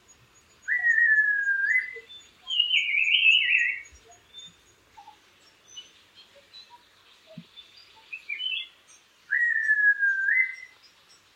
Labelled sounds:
Eared Pitta (Hydrornis phayrei)
- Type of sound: song
- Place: Kaeng Krachan National Park, Ban Krang, KM 15-18, Phetchaburi, Thailand
- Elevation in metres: 320
- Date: 2015-03-12 15:30